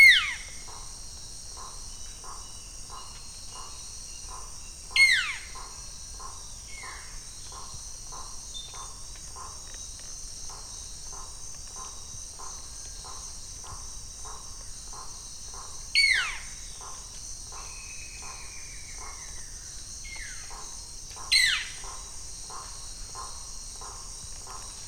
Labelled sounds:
Buff-throated Woodcreeper (Xiphorhynchus guttatus)
- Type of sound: call